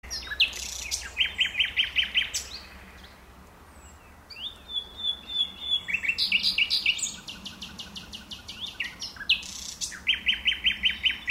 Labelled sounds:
Common Nightingale (Luscinia megarhynchos)
- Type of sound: call
- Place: Gmina Gorzyce (near Gorzyczki), wodzisławski, śląskie, Poland
- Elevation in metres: 240
- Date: 2019-05-02 02:30